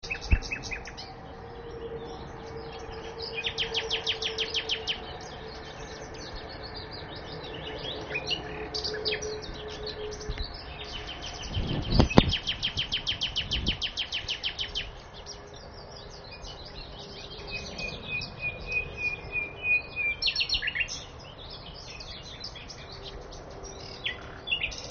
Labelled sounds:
Common Nightingale (Luscinia megarhynchos)
- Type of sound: song
- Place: Lelystad, Lelystad, Flevoland, Netherlands
- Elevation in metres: 10
- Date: 2017-04-26 10:00